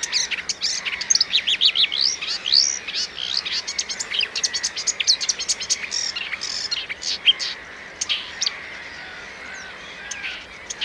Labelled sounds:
Marsh Warbler (Acrocephalus palustris)
- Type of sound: song